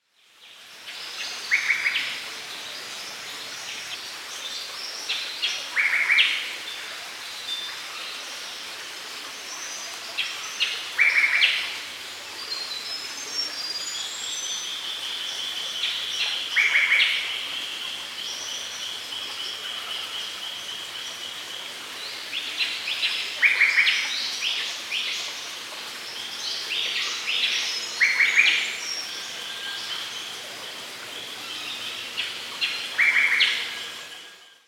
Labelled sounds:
Bower's Shrikethrush (Colluricincla boweri)
- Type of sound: song
- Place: Mount Hypipamee NP, Atherton Tableland Qld, Australia
- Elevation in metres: 1000
- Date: 2013-11-06 09:30